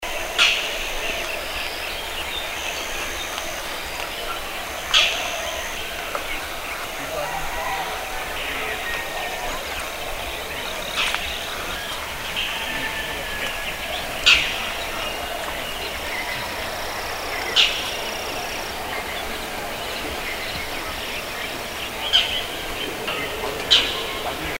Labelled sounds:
Indian Roller (Coracias benghalensis)
- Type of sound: call
- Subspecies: affinis
- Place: Tea plantation, Golaghat, Assam, India
- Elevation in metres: 80
- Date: 2012-11-25 10:30